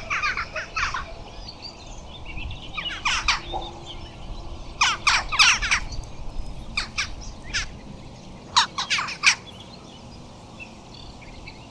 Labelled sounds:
Western Jackdaw (Coloeus monedula)
- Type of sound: call